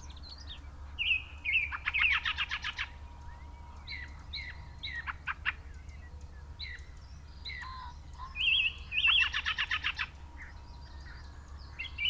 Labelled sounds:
Fieldfare (Turdus pilaris)